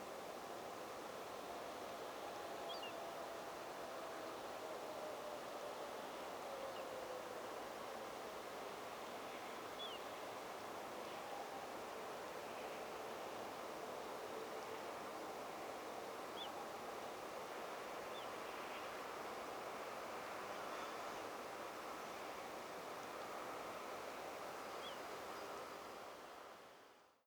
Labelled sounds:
Little Ringed Plover (Charadrius dubius)
- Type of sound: nocturnal flight call